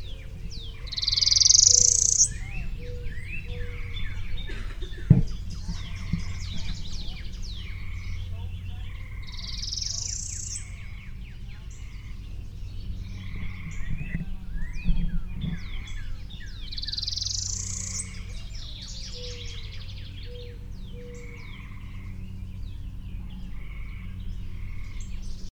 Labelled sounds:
Northern Parula (Setophaga americana)
- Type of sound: song